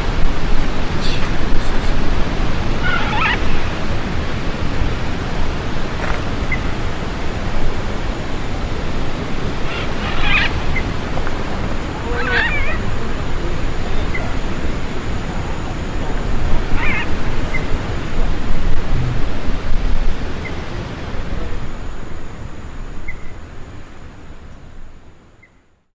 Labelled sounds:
Red-and-green Macaw (Ara chloropterus)
- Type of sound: call